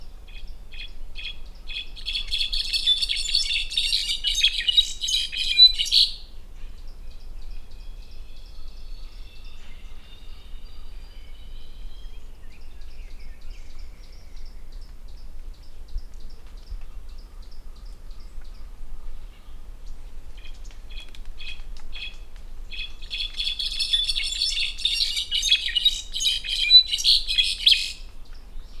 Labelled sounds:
Brown-backed Solitaire (Myadestes occidentalis)
- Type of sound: song
- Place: Barranca Rancho Liebre, Sinaloa, Mexico
- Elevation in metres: 3000
- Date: 2005-03-22 06:00
- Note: Two strophes of this most remarkable song